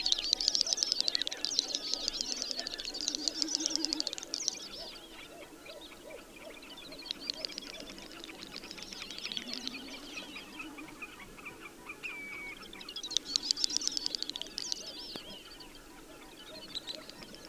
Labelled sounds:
Great Snipe (Gallinago media)
- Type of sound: song